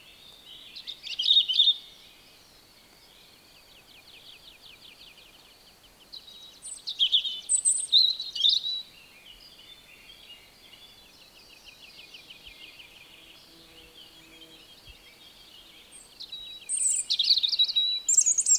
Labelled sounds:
European Robin (Erithacus rubecula)
- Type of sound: song